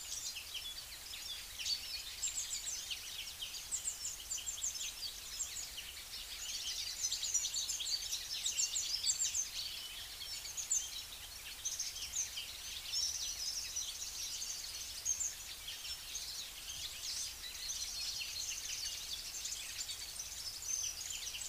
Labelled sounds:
European Serin (Serinus serinus)